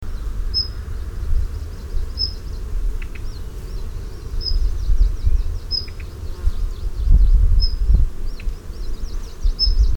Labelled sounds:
Daurian Redstart (Phoenicurus auroreus)
- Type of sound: call
- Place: Xialongmen National Forest Reserve, Beijing, China